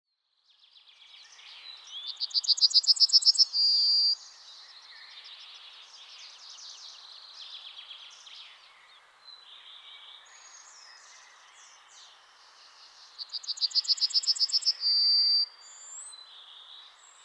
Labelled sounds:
Yellowhammer (Emberiza citrinella)
- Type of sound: song
- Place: Gmina Łubowo (near Wierzyce), gnieźnieński, wielkopolskie, Poland
- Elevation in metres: 130
- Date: 2017-04-15 08:00